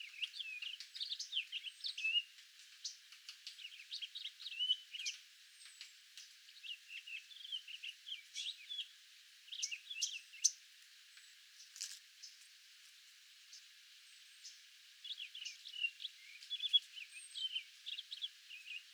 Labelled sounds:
Townsend's Solitaire (Myadestes townsendi)
- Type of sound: song